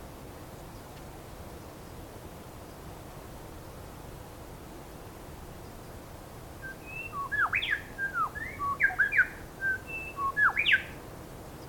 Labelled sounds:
Whiskered Wren (Pheugopedius mystacalis)